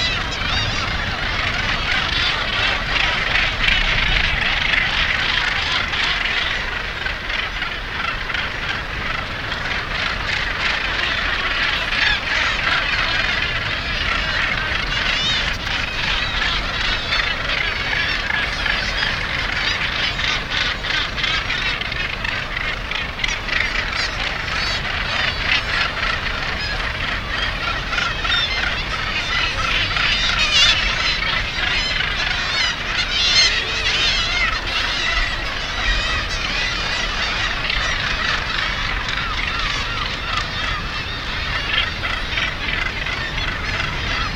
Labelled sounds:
Northern Gannet (Morus bassanus)